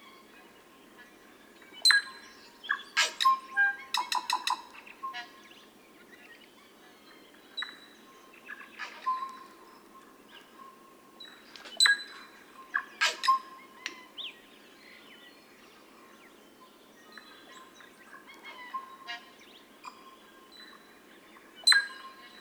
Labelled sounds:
Tui (Prosthemadera novaeseelandiae)
- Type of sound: song